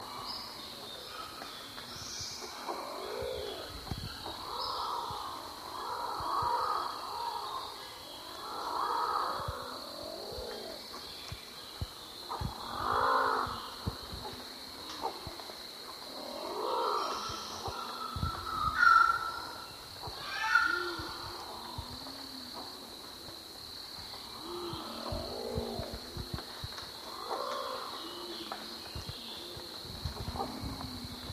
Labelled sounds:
Elegant Imperial Pigeon (Ducula concinna)
- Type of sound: call
- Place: Wulur, Damar Island, Southwest Maluku, Indonesia
- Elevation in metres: 200
- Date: 2001-08-18 08:00